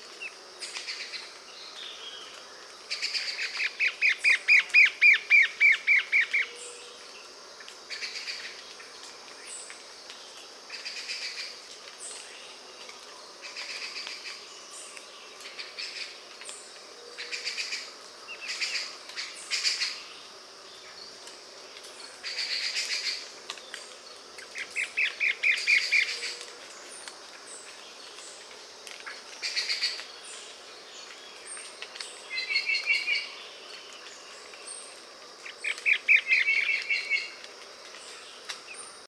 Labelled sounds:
Silvery-flanked Antwren (Myrmotherula luctuosa)
- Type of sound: song